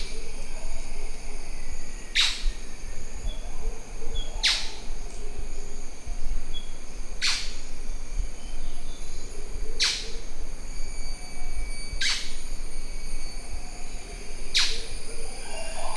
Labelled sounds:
Black-headed Saltator (Saltator atriceps)
- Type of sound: call